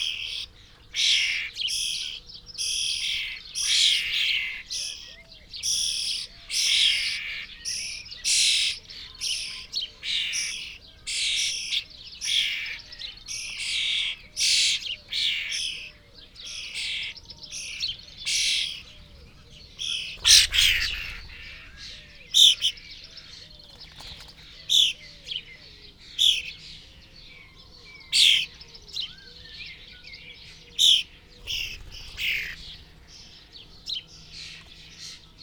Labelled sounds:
Common Starling (Sturnus vulgaris)